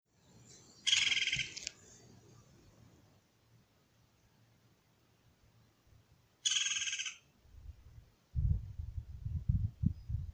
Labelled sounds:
Crimson-mantled Woodpecker (Colaptes rivolii)
- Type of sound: call
- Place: Puerta de Rayo, Subachoque, Cundinamarca, Colombia
- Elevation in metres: 3100
- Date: 2019-03-27 13:30
- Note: Bosque Alto-Andino, 2 individuos vocalizando que posteriormente fueron perseguidos por un Falco femoralis